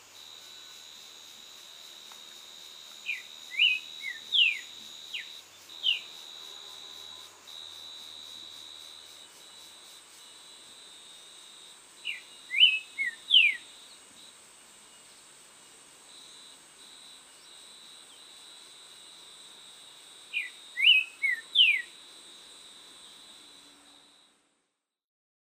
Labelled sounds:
Streaked Saltator (Saltator striatipectus)
- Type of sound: song